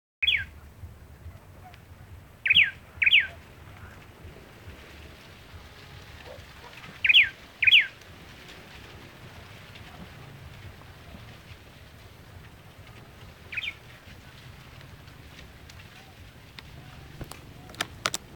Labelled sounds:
Long-billed Wren (Cantorchilus longirostris)
- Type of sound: song
- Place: Brazil riacho do olho dágua mago-Pão de Açúcar-Alagoas-Brasil, Brazil
- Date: 2012-03-10